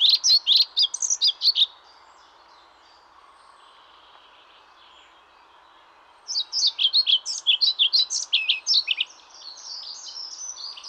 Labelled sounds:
European Pied Flycatcher (Ficedula hypoleuca)
- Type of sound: song